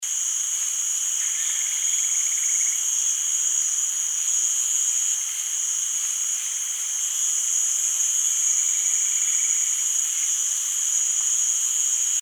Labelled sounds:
Trilling Gnatwren (Ramphocaenus melanurus)
- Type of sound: song
- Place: Shapaja Road, San Martin, Peru
- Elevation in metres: 240
- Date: 2003-08-05 09:30
- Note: Natural song from an unseen bird in humid forest near Rio Huallaga. Note that at this same locality and date, I recorded an R. m. obscurus (XC149288)!